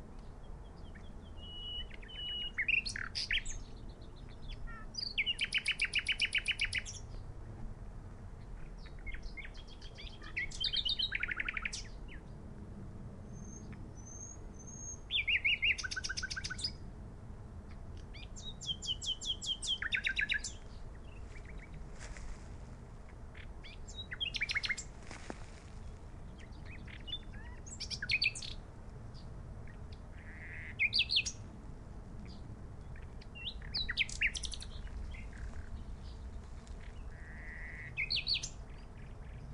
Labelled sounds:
Common Nightingale (Luscinia megarhynchos)
- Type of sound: song